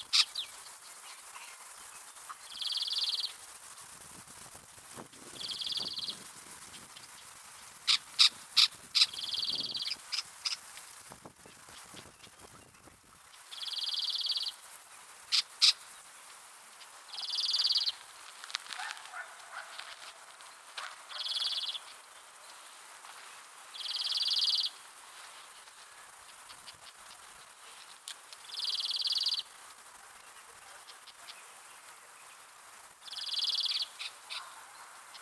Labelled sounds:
Red-backed Shrike (Lanius collurio)